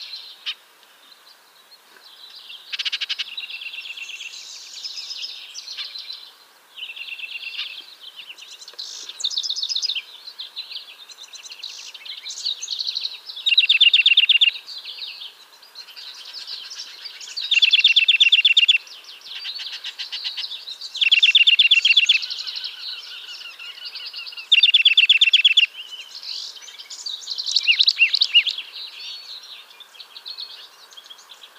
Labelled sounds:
Oak Titmouse (Baeolophus inornatus)